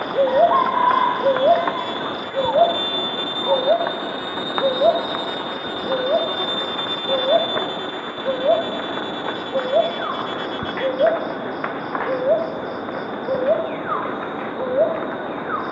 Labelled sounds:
Brown Hawk-Owl (Ninox scutulata)
- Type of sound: song
- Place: Central Catchment Nature Reserve, Singapore
- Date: 2020-12-04 06:52
- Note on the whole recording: Definitely a different individual from the pair recorded by me at the same site 5 minutes apart (heard all three individuals simultaneously). First bout of call is incomplete - the first "who-op" of the bout not recorded